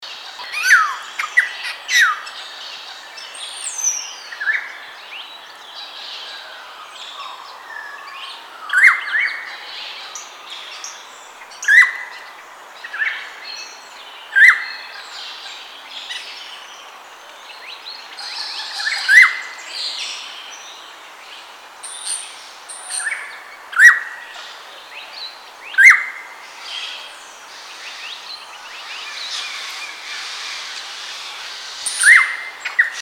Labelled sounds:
Little Friarbird (Philemon citreogularis)
- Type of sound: call
- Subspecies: citreogularis
- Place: Gulpa Island State Forest, NSW, Australia
- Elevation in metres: 100
- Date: 2015-10-14 08:11